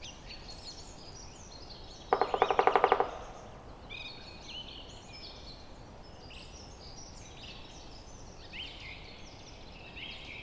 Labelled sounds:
Eurasian Three-toed Woodpecker (Picoides tridactylus)
- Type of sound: drumming